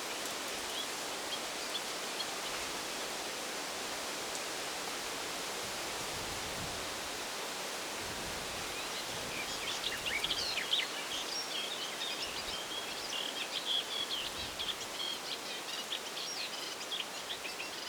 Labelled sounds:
Garden Warbler (Sylvia borin)